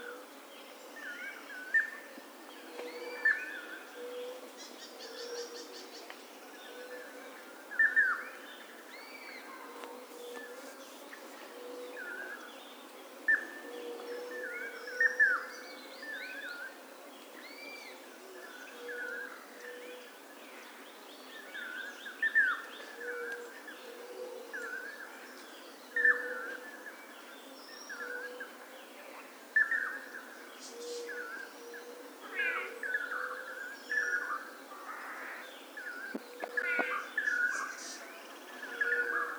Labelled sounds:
Lance-tailed Manakin (Chiroxiphia lanceolata)
- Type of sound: song